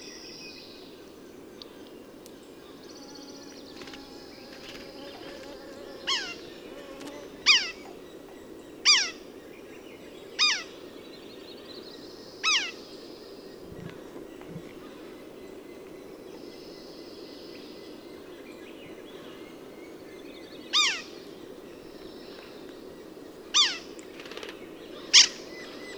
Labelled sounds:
Red-naped Sapsucker (Sphyrapicus nuchalis)
- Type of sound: call